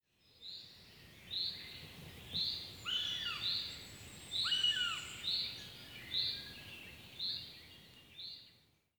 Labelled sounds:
Northern Goshawk (Accipiter gentilis)
- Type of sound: call
- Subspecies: gentilis
- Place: Naturpark Stromberg-Heuchelberg, Baden-Württemberg, Germany
- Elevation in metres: 400
- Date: 2020-05-17 06:46
- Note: Unattended recording from frequently used forest track in mixed forest. Equipment: Sony PCM-D100. Not exact location due to conservation. Extract of XC672068 Under the wings of Northern Goshawk - Soundscapes